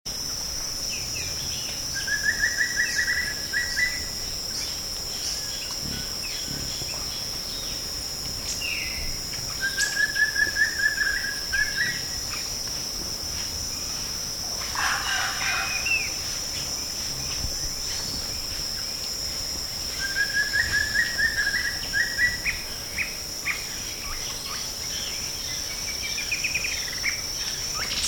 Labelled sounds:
Wing-barred Piprites (Piprites chloris)
- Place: PNN Chiribiquete, cunaré- Amú, Colombia
- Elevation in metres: 350
- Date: 2001-01-02